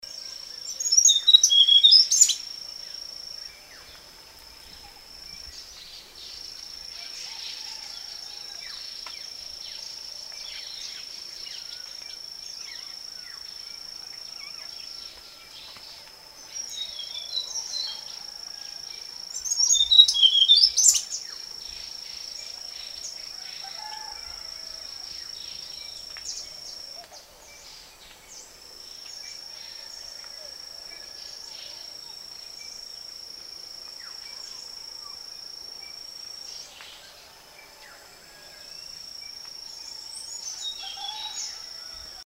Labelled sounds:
Pale-chinned Blue Flycatcher (Cyornis poliogenys)
- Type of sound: song
- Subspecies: poliogenys
- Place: Tea plantation, Golaghat, Assam, India
- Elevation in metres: 80
- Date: 2012-11-25 16:30